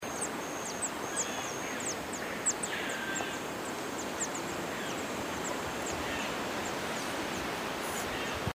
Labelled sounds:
Band-rumped Swift (Chaetura spinicaudus)
- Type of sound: flight call
- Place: Atta Canopy Walkway Lodge, Guyana
- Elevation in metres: 90
- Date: 2014-01-30 16:30